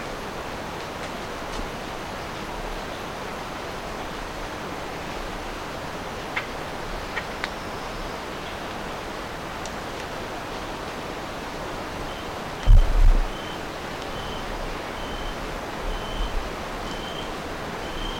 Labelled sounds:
Red-bellied Grackle (Hypopyrrhus pyrohypogaster)
- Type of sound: call
- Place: Apía, Risaralda, Colombia
- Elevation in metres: 2200